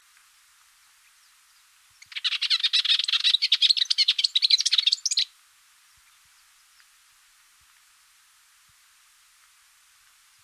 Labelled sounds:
Scarlet-bellied Mountain Tanager (Anisognathus igniventris)
- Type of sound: song
- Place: Bosque Unchog, Huánuco, Peru
- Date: 2008-07-28 09:00
- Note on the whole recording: ID certainty 100%. (Archiv. tape 533 side A track 9 seq. A)